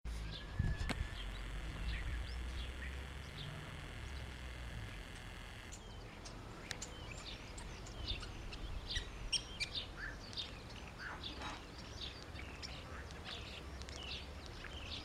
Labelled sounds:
Common Starling (Sturnus vulgaris)
- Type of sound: song
- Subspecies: vulgaris
- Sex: male
- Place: Toky, Pidvolochys'kyi district, Ternopil's'ka oblast, Ukraine
- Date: 2013-07-12